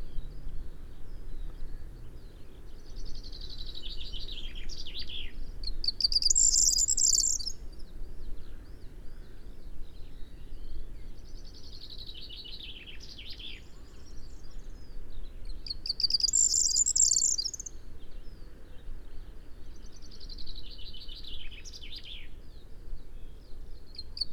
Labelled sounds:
Corn Bunting (Emberiza calandra)
- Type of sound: song